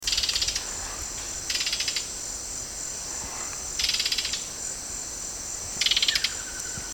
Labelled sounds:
White-breasted Wood Wren (Henicorhina leucosticta)
- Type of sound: alarm call
- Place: Balbina, Presidente Figueiredo, Amazonas (S1 56' W59 25'), Brazil
- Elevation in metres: 50
- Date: 2009-11-11 7:30